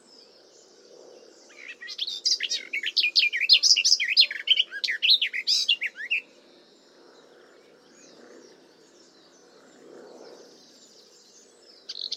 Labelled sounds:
Garden Warbler (Sylvia borin)